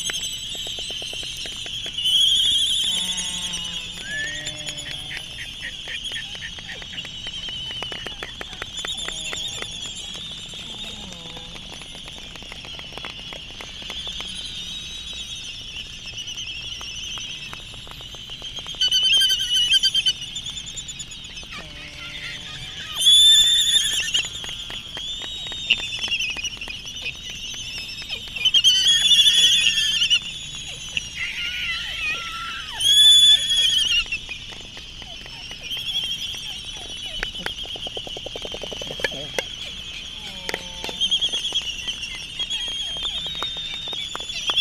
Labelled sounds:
Laysan Albatross (Phoebastria immutabilis)